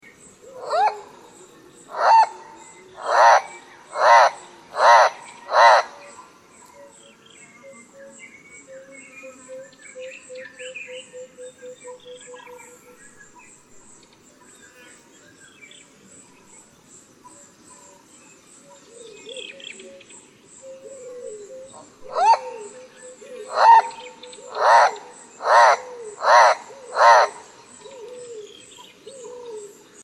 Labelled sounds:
Schalow's Turaco (Tauraco schalowi)
- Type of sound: song
- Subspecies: schalowi
- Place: Katima Mulilo, Namibia
- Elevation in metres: 1000
- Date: 2005-03-01